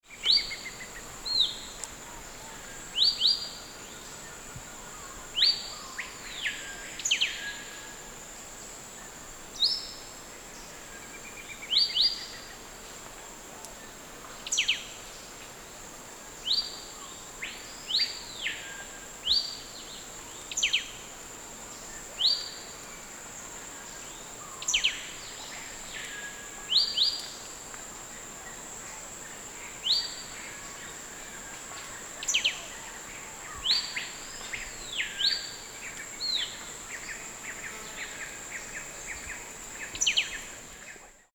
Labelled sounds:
White-lored Euphonia (Euphonia chrysopasta)
- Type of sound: call
- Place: Canopy Walkway, Iwokrama Reserve, Guyana
- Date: 2010-11-16